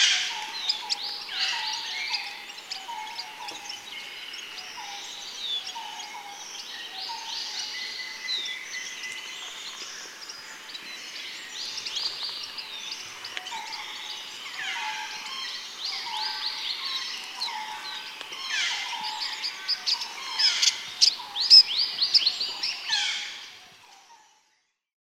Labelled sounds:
Black-chinned Yuhina (Yuhina nigrimenta)